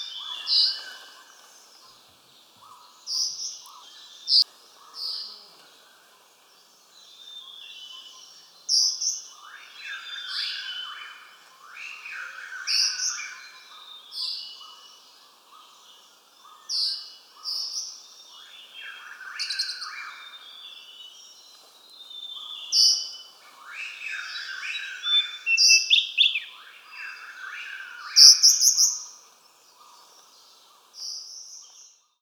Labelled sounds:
Spotted Forktail (Enicurus maculatus)
- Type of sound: call